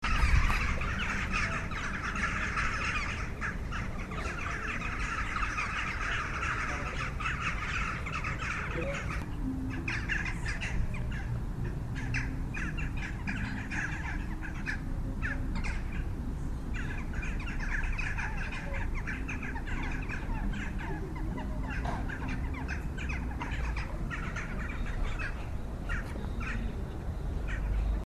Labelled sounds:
Western Jackdaw (Coloeus monedula)
- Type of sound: flight call
- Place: Genneper Parken, Eindhoven, Noord-Brabant, Netherlands
- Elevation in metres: 20
- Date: 2018-09-06 18:31
- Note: Flock calls in flight